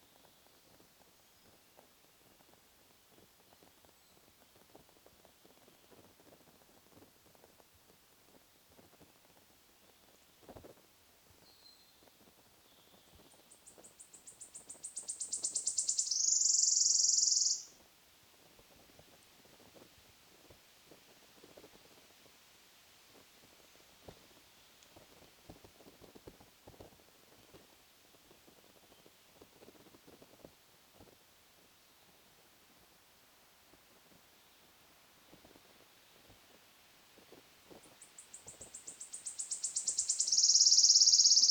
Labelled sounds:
Wood Warbler (Phylloscopus sibilatrix)
- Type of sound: song